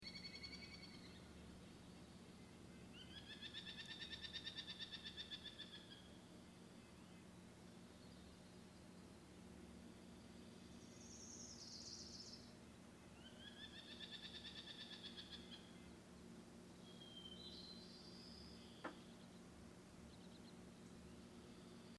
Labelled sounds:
Merlin (Falco columbarius)
- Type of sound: call
- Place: Beluga, Kenai Peninsula Borough, Alaska, United States
- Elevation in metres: 40
- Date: 2014-05-16 12:06